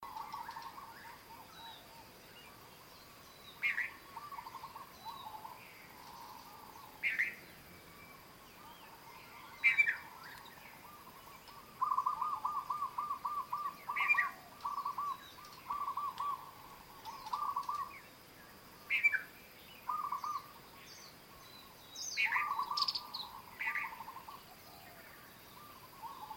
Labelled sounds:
Red-vented Bulbul (Pycnonotus cafer)
- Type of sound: call
- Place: Kuliou'ou trail, Oahu, Hawaii, United States
- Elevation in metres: 200
- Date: 2014-12-07 07:30